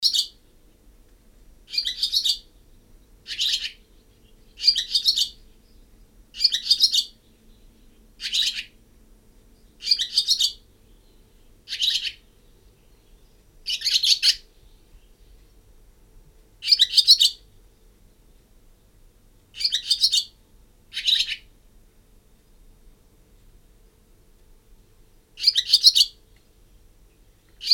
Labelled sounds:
Barn Swallow (Hirundo rustica)
- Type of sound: call
- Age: juvenile
- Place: Ryedale District (near Helperthorpe), North Yorkshire, England, United Kingdom
- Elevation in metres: 80
- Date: 2011-07-29 04:15
- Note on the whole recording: Barn swallow juvenile singing ..? open mics